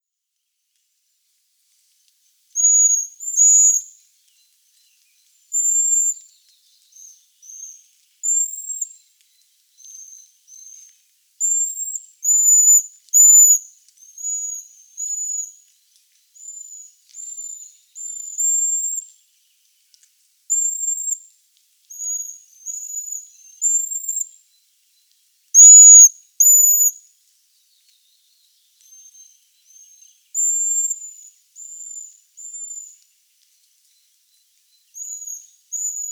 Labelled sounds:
Eurasian Pygmy Owl (Glaucidium passerinum)
- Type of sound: begging call
- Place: Strömsund, Jämtlands län, Sweden
- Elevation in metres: 280
- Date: 2016-07-02 02:00